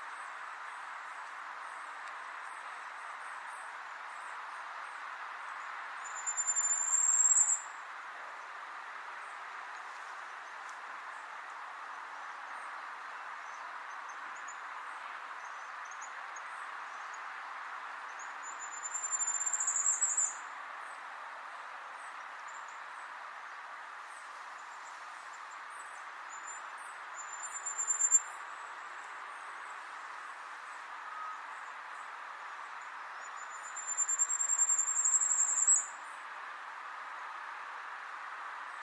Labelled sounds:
Common Firecrest (Regulus ignicapilla)
- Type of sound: song